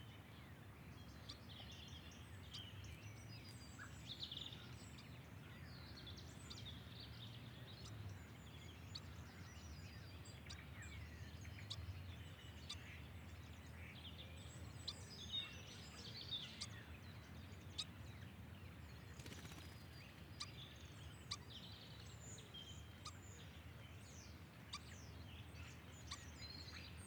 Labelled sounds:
Common Starling (Sturnus vulgaris)
- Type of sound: song